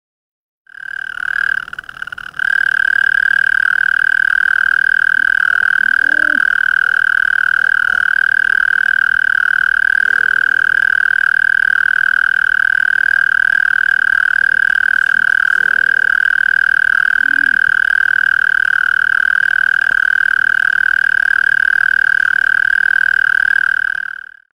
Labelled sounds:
European mole cricket (Gryllotalpa gryllotalpa)
- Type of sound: song
- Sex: male
- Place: Rijnsburg, Teylingen, Zuid-Holland, Netherlands
- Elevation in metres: 0
- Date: 1993-05-18